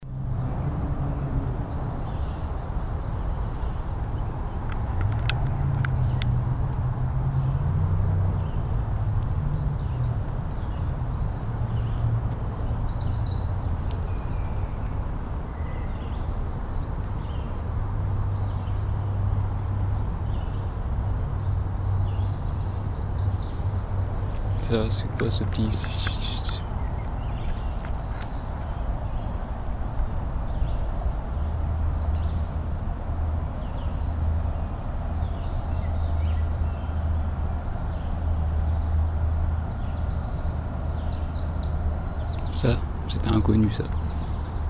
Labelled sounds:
American Redstart (Setophaga ruticilla)
- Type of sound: song
- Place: Ile Sainte-Hélène, Canada
- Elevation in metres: 10
- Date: 2015-05-17 10:00
- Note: should listen to it again